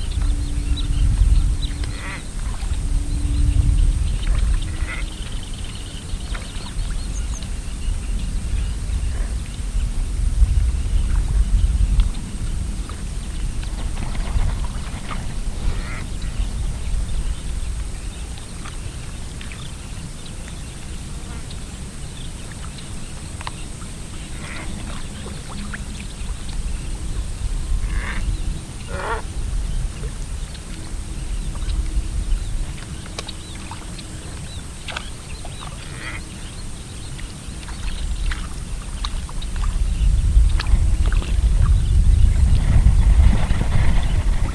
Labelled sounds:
Glossy Ibis (Plegadis falcinellus)
- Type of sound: call